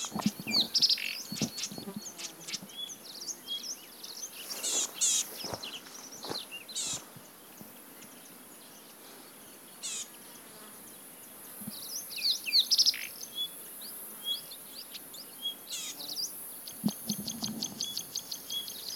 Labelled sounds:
Rattling Cisticola (Cisticola chiniana)
- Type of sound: call